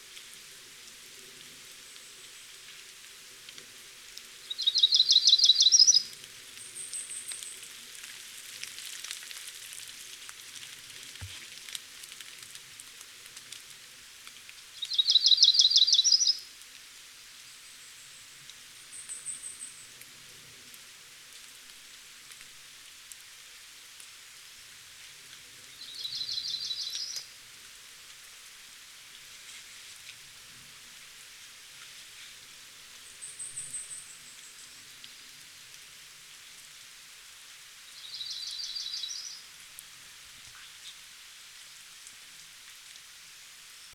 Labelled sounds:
Myrtle Warbler (Setophaga coronata)
- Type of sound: song